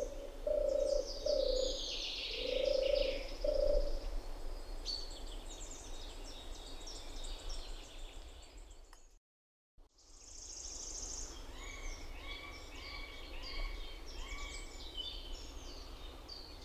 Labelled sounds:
European Turtle Dove (Streptopelia turtur)
- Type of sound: song